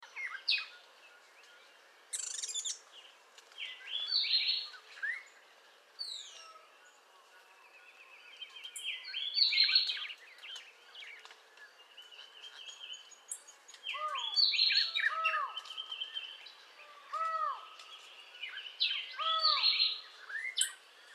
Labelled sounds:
Rosy Thrush-tanager (Rhodinocichla rosea)
- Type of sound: song
- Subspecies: schistacea
- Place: Tecuitata (pueblo), Nayarit, Mexico
- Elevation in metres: 500
- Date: 2019-04-28 07:40
- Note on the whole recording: not seen; low in dense thicket